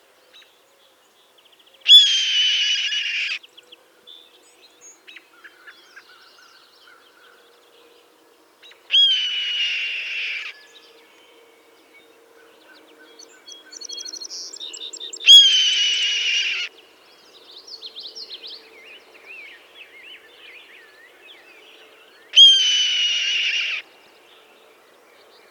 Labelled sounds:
Red-tailed Hawk (Buteo jamaicensis)
- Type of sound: call
- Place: Young Prairie State Natural Area, Wisconsin, United States
- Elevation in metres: 270
- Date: 2010-05-29 09:00